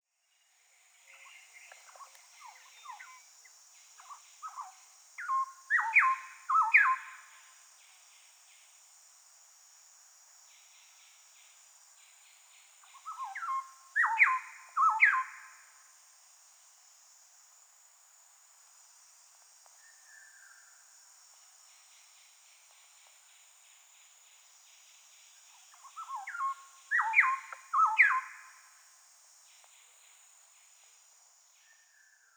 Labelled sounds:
Spotted Thrush-Babbler (Illadopsis turdina)
- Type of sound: duet, song
- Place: Chinko Nature Reserve, Rafai, Mbomou, Central African Republic
- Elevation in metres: 700
- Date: 2021-08-15 16:00